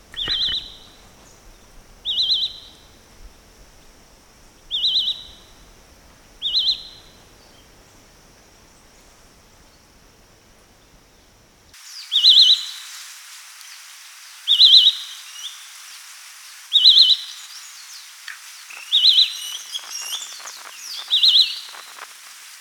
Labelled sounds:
Chestnut-bellied Nuthatch (Sitta cinnamoventris)
- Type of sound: song
- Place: Garbhanga Reserve Forest, Guwahati, Kamrup, Assam, India
- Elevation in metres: 160
- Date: 2023-02-10 09:00